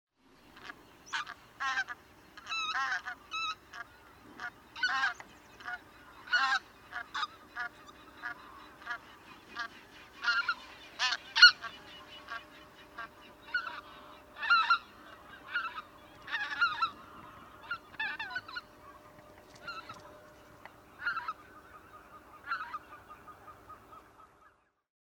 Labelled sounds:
Greater White-fronted Goose (Anser albifrons)
- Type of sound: call, flight call
- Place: Doelpolder, Doel, Oost-Vlaanderen, Belgium
- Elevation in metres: 0
- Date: 2020-11-23 09:00
- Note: Group flying over. Calls and wingnoise